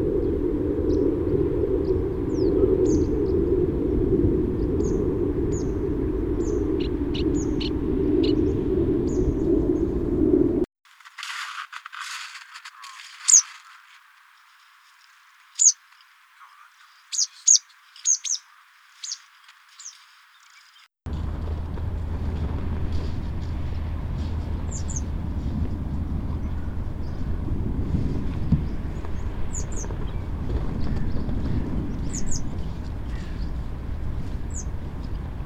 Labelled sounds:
Eastern Yellow Wagtail (Motacilla tschutschensis)
- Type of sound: call